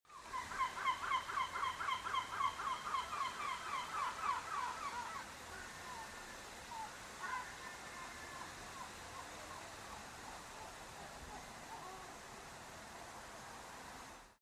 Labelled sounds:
Yellow-legged Gull (Larus michahellis)
- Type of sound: flight call
- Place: Colina do Sagrado Coração de Jesus, São Vicente (near Braga), Braga, Braga, Portugal
- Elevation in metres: 240
- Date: 2020-05-02 17:41